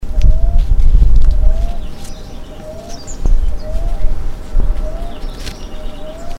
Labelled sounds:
Common Ground Dove (Columbina passerina)
- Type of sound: song
- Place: Cabo de la Vela (Guajira), Colombia
- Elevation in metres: 0
- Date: 2005-10-30